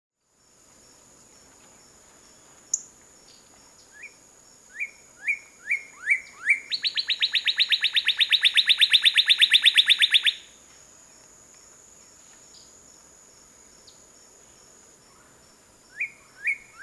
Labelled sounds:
Northern Cardinal (Cardinalis cardinalis)
- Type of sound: song
- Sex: male
- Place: River Lakes Conservation Area near Viera, Brevard Co, Florida, United States
- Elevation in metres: 0
- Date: 2018-02-28 08:54